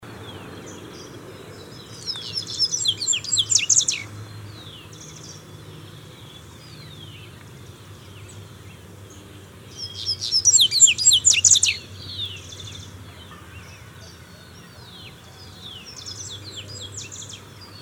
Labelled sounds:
Yellow-bellied Seedeater (Sporophila nigricollis)
- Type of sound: song
- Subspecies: olivacea
- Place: Pichincha: La Buena Esperanza, Tumbaco, Ecuador
- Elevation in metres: 2300
- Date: 1993-01-12